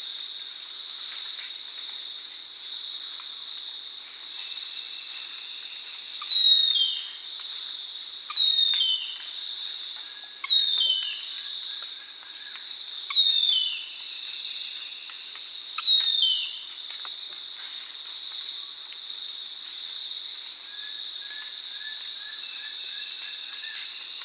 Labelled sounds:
White-browed Hawk (Leucopternis kuhli)
- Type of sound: call